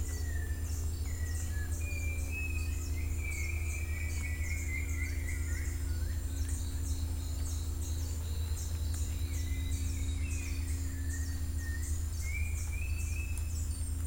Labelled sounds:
Yellow-backed Oriole (Icterus chrysater)
- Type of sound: song